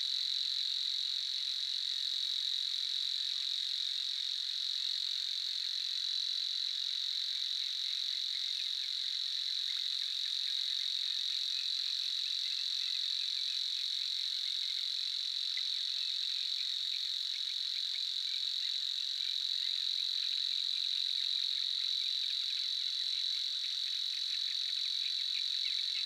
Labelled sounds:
Savi's Warbler (Locustella luscinioides)
- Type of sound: song